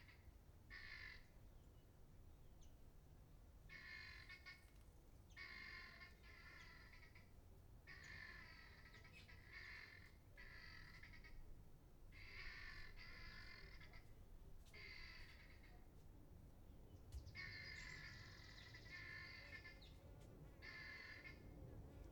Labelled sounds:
Helmeted Guineafowl (Numida meleagris)
- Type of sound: alarm call